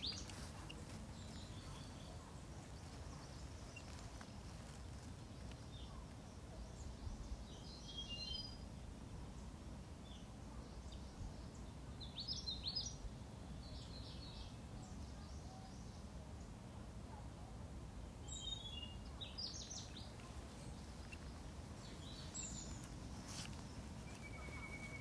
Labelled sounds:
White-tailed Robin (Myiomela leucura)
- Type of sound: song